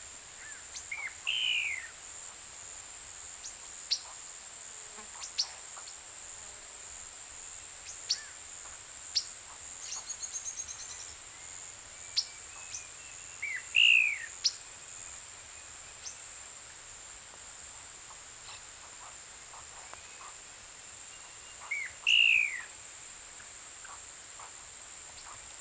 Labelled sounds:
Riparian Antbird (Cercomacroides fuscicauda)